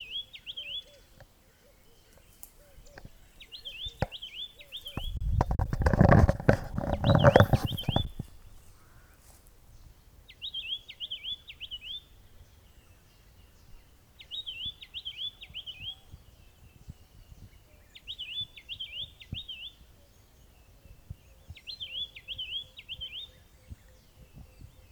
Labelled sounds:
White-browed Scrub Robin (Cercotrichas leucophrys)
- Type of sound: song
- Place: Kingolwira, Morogoro, Tanzania
- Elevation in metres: 500
- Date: 2012-07-14 10:00